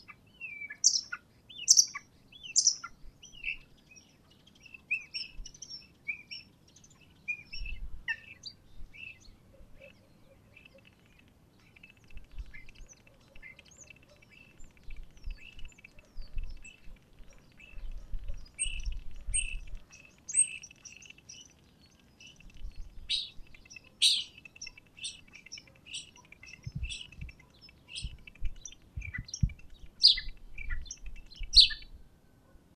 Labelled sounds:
Common Starling (Sturnus vulgaris)
- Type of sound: song